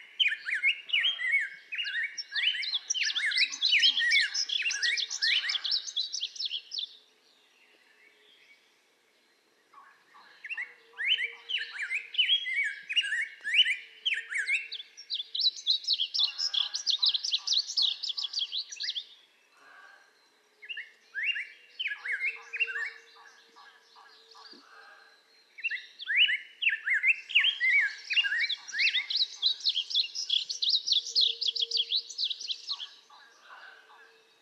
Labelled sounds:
Varied Bunting (Passerina versicolor)
- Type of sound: song